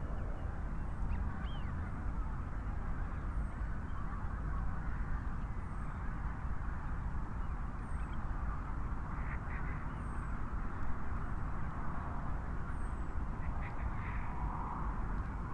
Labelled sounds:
Pink-footed Goose (Anser brachyrhynchus)